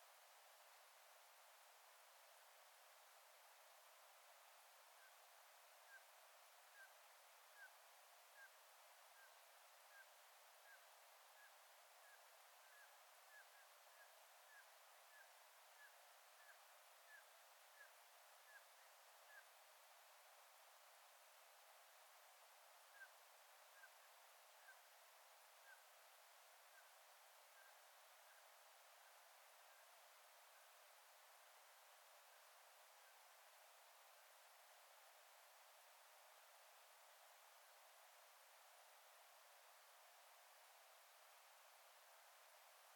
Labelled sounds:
Common Scoter (Melanitta nigra)
- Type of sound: nocturnal flight call